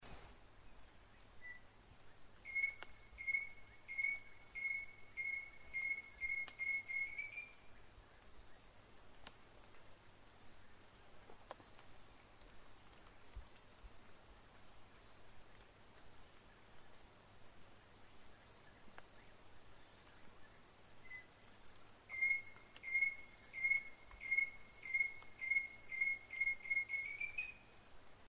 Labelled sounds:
Chestnut-naped Antpitta (Grallaria nuchalis)
- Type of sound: song
- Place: Reserva Tapichalaca, Valladolid, Zamora-Chinchipe, Ecuador
- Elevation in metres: 2550
- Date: 2005-12-18 09:00